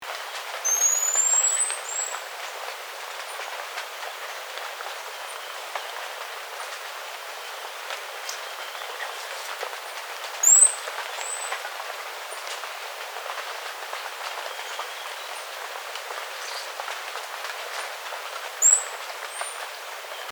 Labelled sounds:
Orange-breasted Fruiteater (Pipreola jucunda)
- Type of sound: call, song
- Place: Reserva Natural Cerro El Ingles, Valle del Cauca, Colombia
- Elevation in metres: 1800
- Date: 2008-07-30 10:00
- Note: a medium-length song